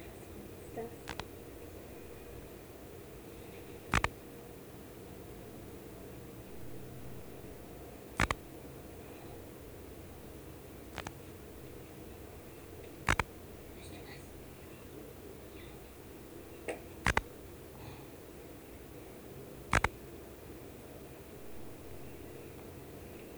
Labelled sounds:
Poecilimon bilgeri
- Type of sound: calling song
- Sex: male
- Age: adult
- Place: Antalya, Perge (ca. 15 km nö Antalya) (30° 51' E, 36° 58' N), coll. K.-G. Heller, location: loc_HEL00020, Turkey
- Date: 2000-05-31 21:00
- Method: studio recording
- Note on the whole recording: original filename: POBI0001.wav, 2 Tiere singend; Dateireihenfolge 1,k1,2,k2